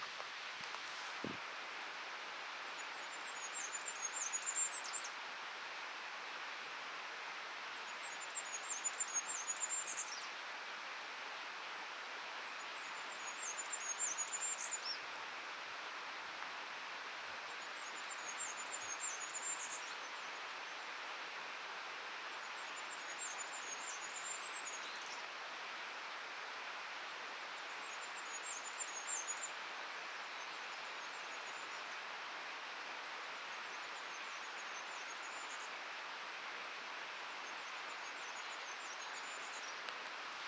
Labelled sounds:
Goldcrest (Regulus regulus)
- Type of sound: song
- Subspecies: buturlini
- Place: Bölge Oteller İstasyonu, Uludağ Milli Parkı, Soğukpınar, Bursa, Turkey
- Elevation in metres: 1800
- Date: 2016-04-17 13:30